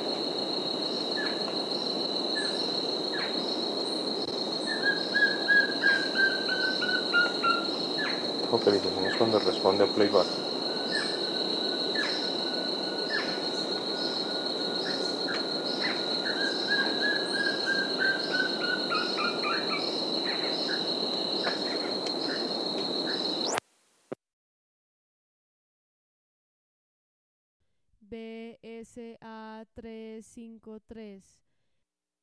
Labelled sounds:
White-streaked Antvireo (Dysithamnus leucostictus)